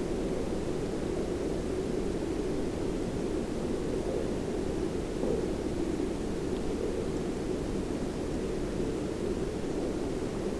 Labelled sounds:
Ural Owl (Strix uralensis)